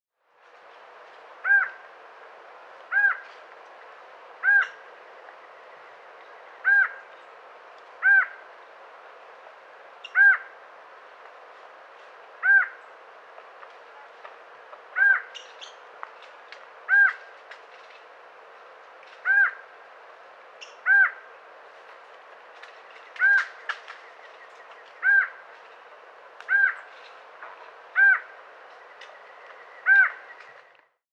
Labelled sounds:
Variable Antshrike (Thamnophilus caerulescens)
- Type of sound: call
- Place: Calilegua NP, Jujuy, Argentina
- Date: 2013-10-21 10:00